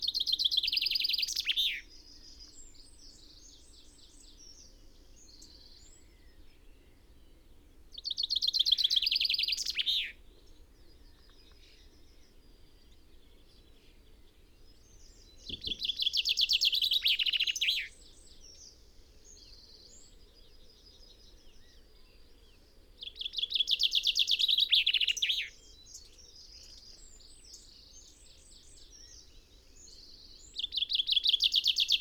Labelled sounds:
Common Chaffinch (Fringilla coelebs)
- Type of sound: song
- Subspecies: coelebs
- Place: Ryedale Dstrict (near Helperthorpe), North Yorkshire, England, United Kingdom
- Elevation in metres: 80
- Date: 2021-06-02 05:49